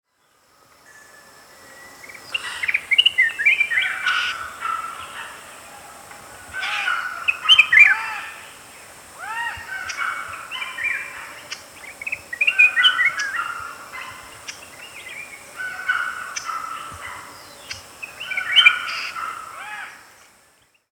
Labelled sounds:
Flame-throated Bulbul (Rubigula gularis)
- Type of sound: song
- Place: Top Slip, Indira Gandhi National Park, Coimbatore, Tamil Nadu, India
- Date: 2002-11-27